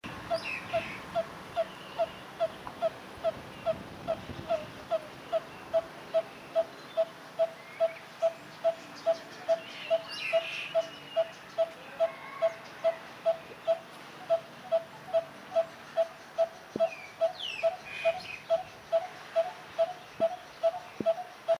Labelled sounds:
Coppersmith Barbet (Psilopogon haemacephalus)
- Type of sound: call
- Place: ตำบล บางม่วง, อำเภอ ตะกั่วป่า, พังงา, Thailand
- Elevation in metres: 10
- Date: 2019-02-26 12:25